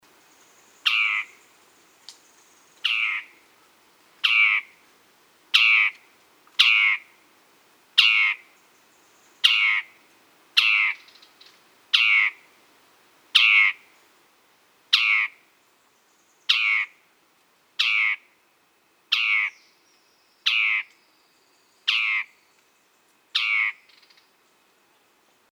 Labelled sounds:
Moustached Wren (Pheugopedius genibarbis)
- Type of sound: call
- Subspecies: genibarbis
- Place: Road to Remanso, Lençóis, Chapada Diamantina, BA, Brazil
- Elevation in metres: 400
- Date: 2001-11-20 09:12
- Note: Call A. Classification as in our DVD-ROM 'Birds of Brazil' Humid forest. In fallen dry branches. The bird had an insect in its beak, probably to take to its nest. This is Call A in our DVD-ROM 'Birds of Brazil'